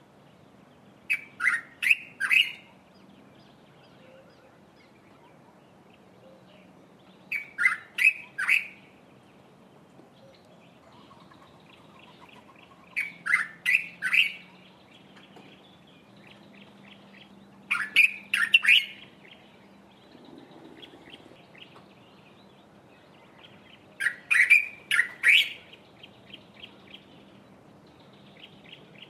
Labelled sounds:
Dark-capped Bulbul (Pycnonotus tricolor)
- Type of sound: song
- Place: Grahamstown, Western District, Eastern Cape, South Africa
- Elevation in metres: 600
- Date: 2019-01-25 06:00